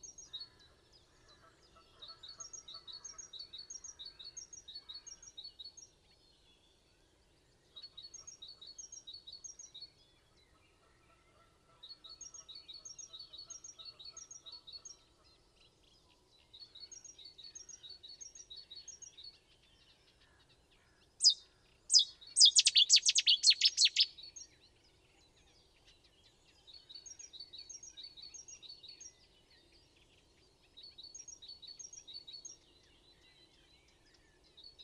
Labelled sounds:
Cetti's Warbler (Cettia cetti)
- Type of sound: song